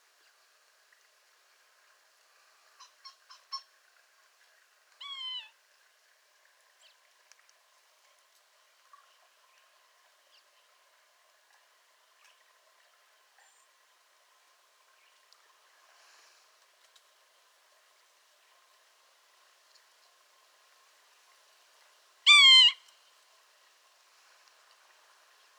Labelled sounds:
Red-naped Sapsucker (Sphyrapicus nuchalis)
- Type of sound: call
- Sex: male
- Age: adult
- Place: San Bernardino National Wildlife Refuge, Cochise County, Arizona, United States
- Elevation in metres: 1100
- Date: 2022-12-26 12:40
- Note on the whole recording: male calling from an elm tree and then 2 m up inside a mesquite; wintering bird; calls widely spaced, a little louder toward the end after 1:35